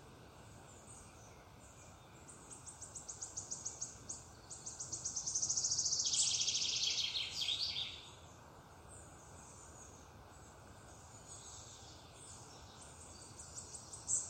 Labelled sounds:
Wood Warbler (Phylloscopus sibilatrix)
- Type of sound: song